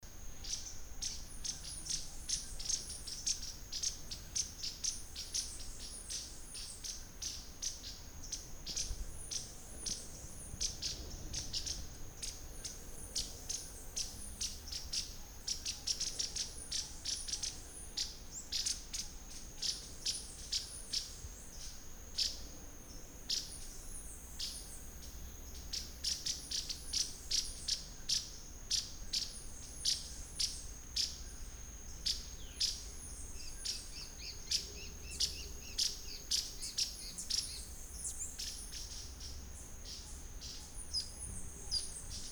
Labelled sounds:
Dusky-faced Tanager (Mitrospingus cassinii)
- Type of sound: call
- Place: Torti, San Francisco Nature Reserve, Panama
- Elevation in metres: 320
- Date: 2017-02-08 15:18
- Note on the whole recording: This group of about 6 Dusky-faced Tanagers foraged past me in the small trees along a creek, passing about 3 m over my head